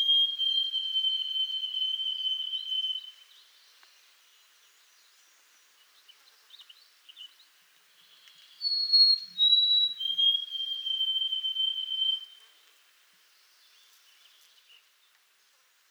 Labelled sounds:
White-throated Sparrow (Zonotrichia albicollis)
- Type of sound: song